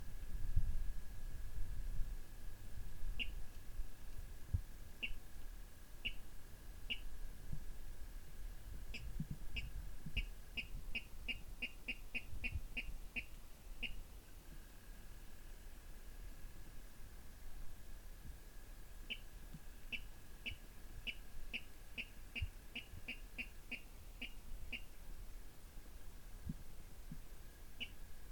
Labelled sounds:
Water Rail (Rallus aquaticus)
- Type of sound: song
- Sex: male
- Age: adult
- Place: Arrondissement d'Abbeville (near Ponthoile), Somme, Hauts-de-France, France
- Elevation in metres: 0
- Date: 2021-06-07 00:43